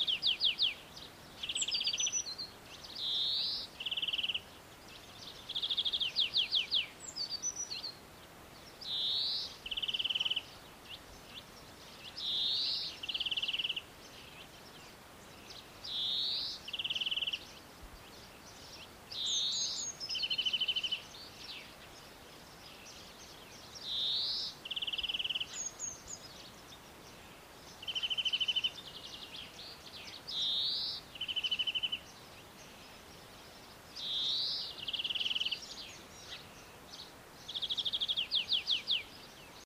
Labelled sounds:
European Greenfinch (Chloris chloris)
- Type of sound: song